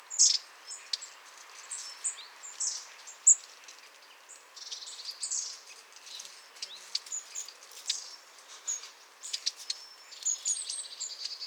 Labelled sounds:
Long-tailed Tit (Aegithalos caudatus)
- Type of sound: call, flight call
- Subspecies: europaeus
- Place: Gif-sur-Yvette, Essonne, Île-de-France, France
- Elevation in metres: 70
- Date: 2019-12-30 08:30